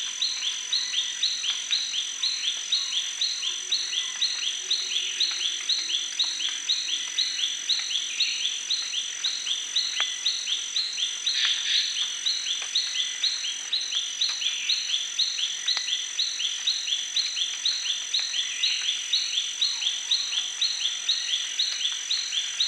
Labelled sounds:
Little Spiderhunter (Arachnothera longirostra)
- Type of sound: song